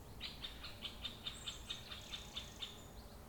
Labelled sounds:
Middle Spotted Woodpecker (Dendrocoptes medius)
- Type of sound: song
- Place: Arrondissement de Mortagne-au-Perche (near Rémalard-en-Perche), Orne, Normandie, France
- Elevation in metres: 190
- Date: 2022-10-07 11:29